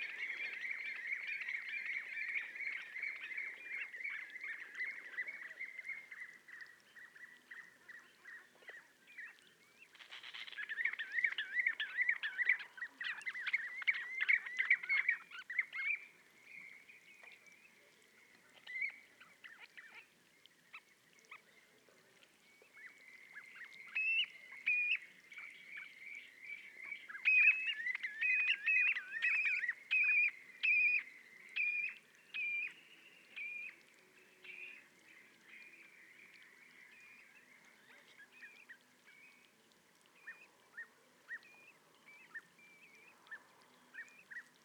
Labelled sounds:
Common Ringed Plover (Charadrius hiaticula)